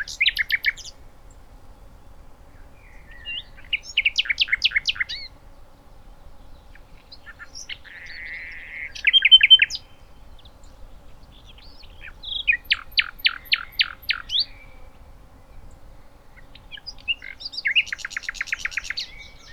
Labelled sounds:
Common Nightingale (Luscinia megarhynchos)
- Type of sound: song